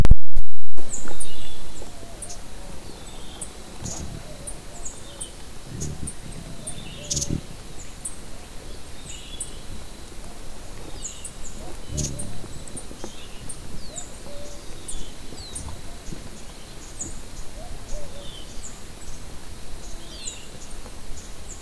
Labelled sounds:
Long-tailed Sylph (Aglaiocercus kingii)
- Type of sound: call
- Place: Apa-Apa, La Paz, BO, Bolivia
- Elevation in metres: 2400
- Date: 2005-12-05 06:51
- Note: Habitat: Cloudforest. Weather: Drizzling. Perch height: 1m. Distance to observer: 5m. Id-ed by: Sight. Sex of main vocalizer: M. Number vocalizing: 1